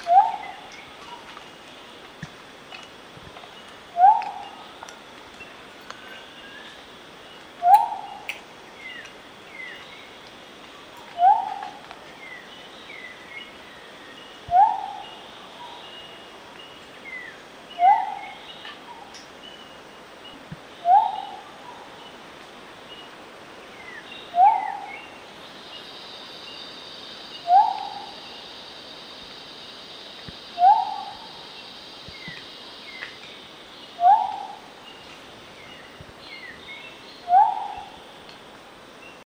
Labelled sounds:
Many-colored Bushshrike (Chlorophoneus multicolor)
- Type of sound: song